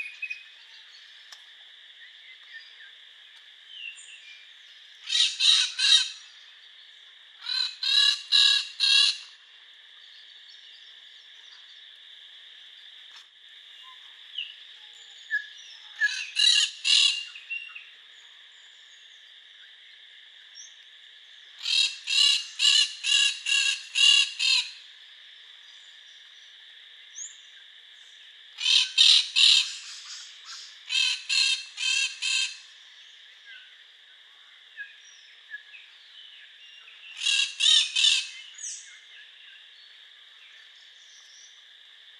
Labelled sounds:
Peach-fronted Parakeet (Eupsittula aurea)
- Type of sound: call